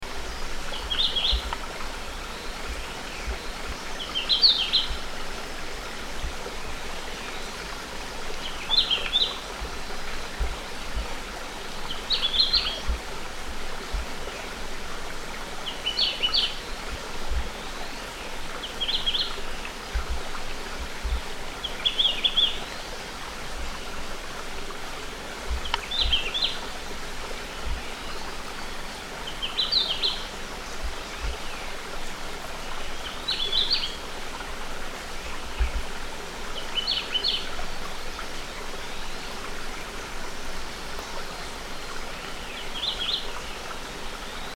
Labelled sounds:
Bianchi's Warbler (Phylloscopus valentini)
- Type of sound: song
- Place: Labahe National Nature Reserve, China
- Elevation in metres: 2800
- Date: 2012-04-06 10:35